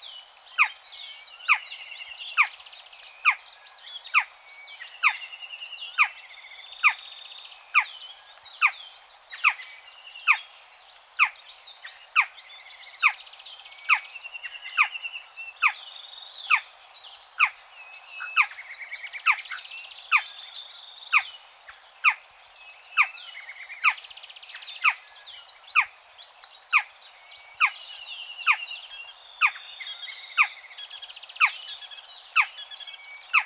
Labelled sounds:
Junin Tapaculo (Scytalopus gettyae)
- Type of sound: song